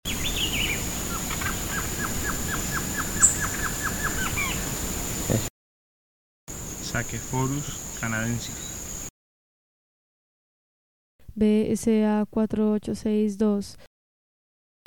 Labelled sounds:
Black-crested Antshrike (Sakesphorus canadensis)
- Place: SFF Los Colorados, Colombia
- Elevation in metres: 300
- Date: 1996-01-08